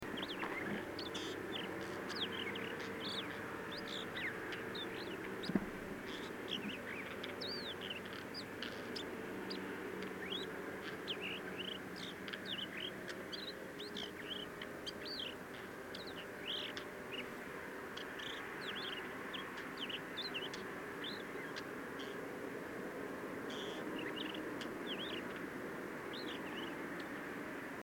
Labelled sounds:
Red-tailed Wheatear (Oenanthe chrysopygia)
- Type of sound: subsong
- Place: Road between Lizq and Ibra, Oman
- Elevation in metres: 100
- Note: Practising for spring in Iranian Caucasus!